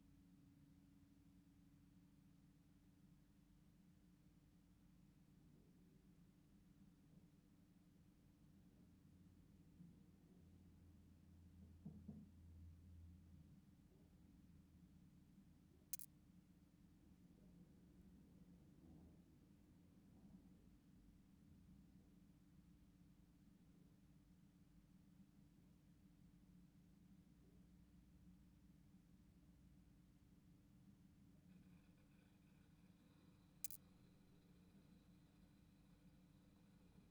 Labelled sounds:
Poecilimon superbus
- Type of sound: calling song